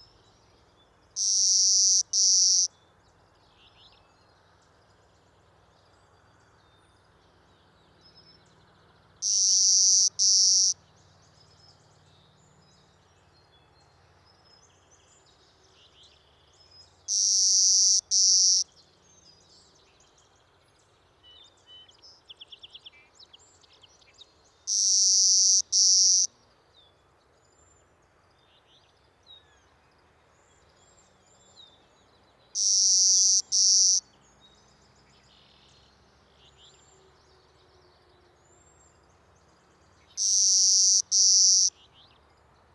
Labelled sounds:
Clay-colored Sparrow (Spizella pallida)
- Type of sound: song